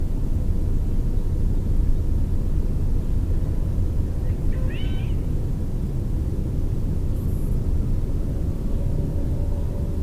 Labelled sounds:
Ringed Teal (Callonetta leucophrys)
- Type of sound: call
- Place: 's-Gravenzande, Westland, Zuid-Holland, Netherlands
- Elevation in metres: 0
- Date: 2021-06-14 08:01